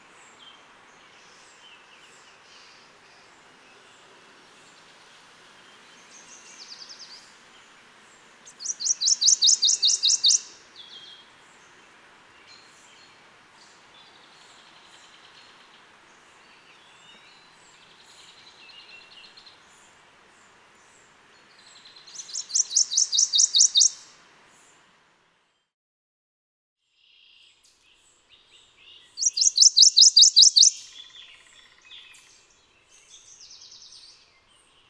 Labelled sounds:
Prothonotary Warbler (Protonotaria citrea)